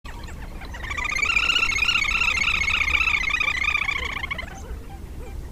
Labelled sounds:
Little Grebe (Tachybaptus ruficollis)
- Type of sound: call
- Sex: female, male
- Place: doñana visitable, sevilla, andalucía, Spain
- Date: 2017-03-20
- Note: Dúo de pareja. grabado en un canal con sus orillas cubiertas de vegetación densa